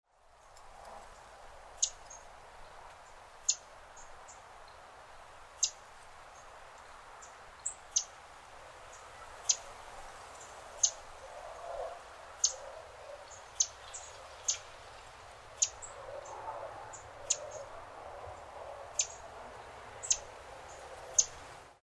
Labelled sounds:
Palm Warbler (Setophaga palmarum)
- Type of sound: call
- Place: East Shore Drive lagoon, Summerland Key, United States
- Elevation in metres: 0
- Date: 2011-12-18 07:57